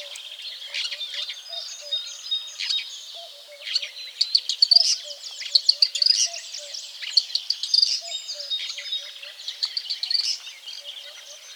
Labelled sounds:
Woodchat Shrike (Lanius senator)
- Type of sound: song